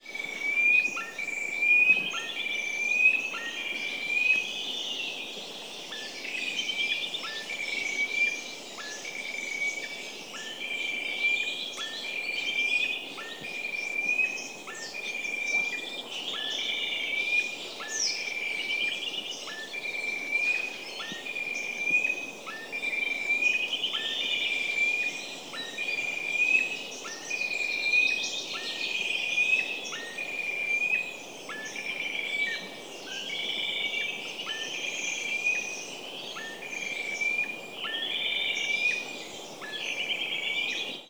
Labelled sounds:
Terek Sandpiper (Xenus cinereus)
- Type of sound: call, song
- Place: Mirnoye, Turukhansky District, Krasnoyarsk Krai, Russian Federation
- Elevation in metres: 20
- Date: 2017-05-31 23:00